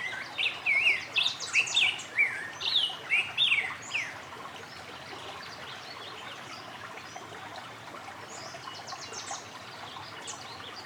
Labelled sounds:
Black-headed Grosbeak (Pheucticus melanocephalus)
- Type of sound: song